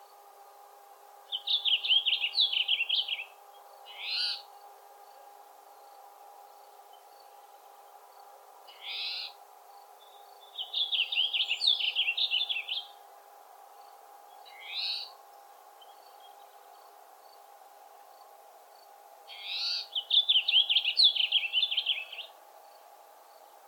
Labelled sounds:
Blue Grosbeak (Passerina caerulea)
- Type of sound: song
- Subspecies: salicaria
- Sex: male
- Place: Babel Slough, Yolo County, California, United States
- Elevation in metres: 10
- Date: 2020-05-25 07:00
- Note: first year male with limited blue